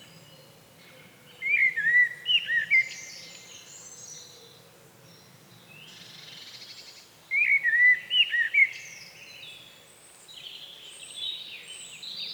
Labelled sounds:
Common Blackbird (Turdus merula)
- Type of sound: song